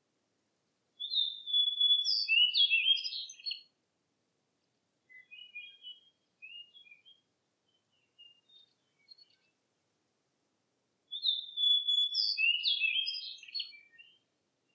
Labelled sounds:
Red Fox Sparrow (Passerella iliaca)
- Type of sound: song